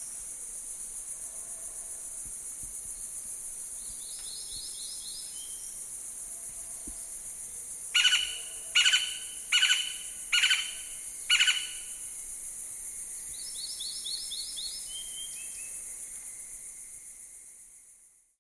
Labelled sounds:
Velasquez's Woodpecker (Melanerpes santacruzi)